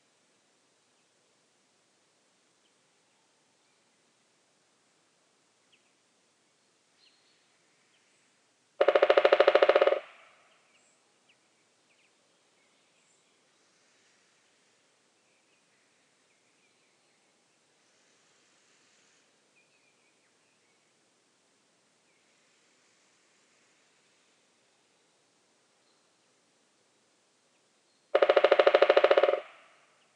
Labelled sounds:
Eurasian Three-toed Woodpecker (Picoides tridactylus)
- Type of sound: drumming